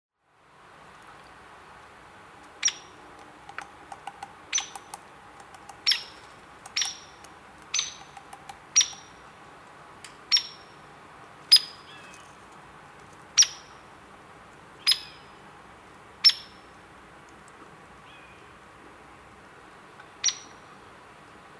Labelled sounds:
Hairy Woodpecker (Leuconotopicus villosus)
- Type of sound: call
- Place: Sax-Zim Bog, St. Louis Co., Minnesota, United States
- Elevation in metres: 400
- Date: 2014-10-29 08:39
- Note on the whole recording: pair was interacting just before recording, tapping bird stayed put and calling bird moved away